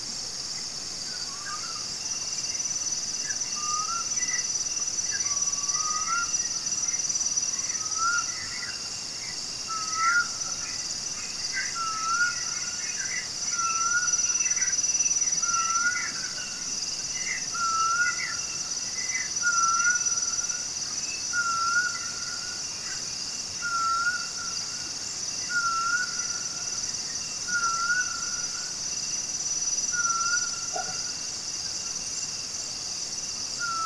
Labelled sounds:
Solomons Frogmouth (Rigidipenna inexpectata)
- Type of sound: song
- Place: old airstrip, Torokina, Autonomous Region of Bougainville, Papua New Guinea
- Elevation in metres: 40
- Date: 2022-11-12 22:10
- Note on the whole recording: noise reduction, volume increased